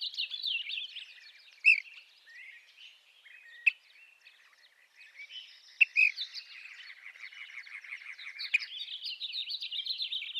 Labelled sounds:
Ash-throated Flycatcher (Myiarchus cinerascens)
- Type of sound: call